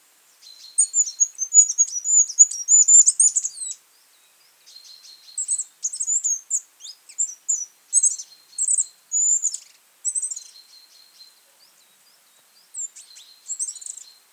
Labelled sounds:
Goldcrest (Regulus regulus)